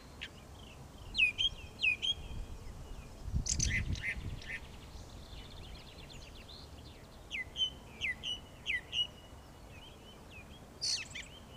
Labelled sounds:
Ring Ouzel (Turdus torquatus)
- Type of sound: song